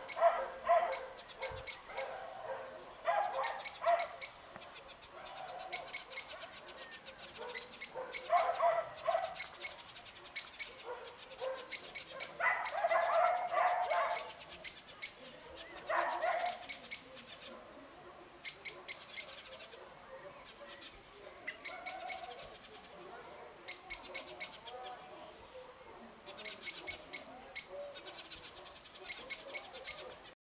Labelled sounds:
Common Blackbird (Turdus merula)